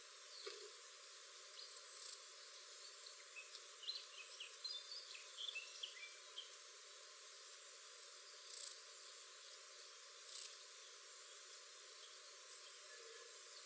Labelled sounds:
Eurasian Blackcap (Sylvia atricapilla)
- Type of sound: song